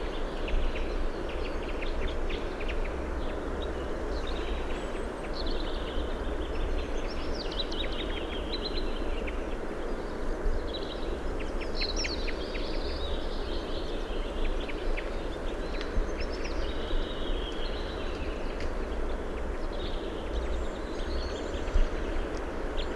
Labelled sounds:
Parrot Crossbill (Loxia pytyopsittacus)
- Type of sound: call